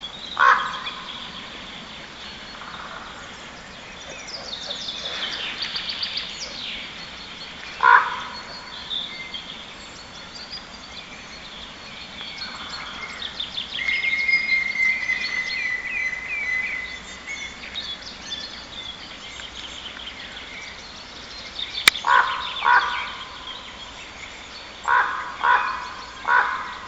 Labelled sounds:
Grey-headed Woodpecker (Picus canus)
- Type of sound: Song (B)
- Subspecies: canus
- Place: Alexeevka, Russian Federation
- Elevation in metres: 150
- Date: 2010-04-09